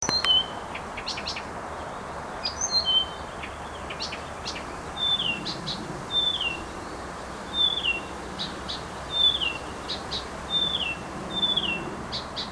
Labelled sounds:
Blyth's Reed Warbler (Acrocephalus dumetorum)
- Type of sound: song
- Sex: male
- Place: Cheboksary, gorod Cheboksary, Республика Чувашская - Чувашия, Russian Federation
- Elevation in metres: 190
- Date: 2014-06-08 10:30